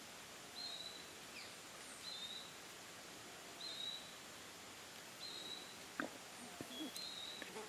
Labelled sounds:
Brown Jacamar (Brachygalba lugubris)
- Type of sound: call
- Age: adult
- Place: Sinop, Cascalheiras - Mato Grosso, Brazil
- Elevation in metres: 340
- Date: 2023-02-18 9:28
- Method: in the hand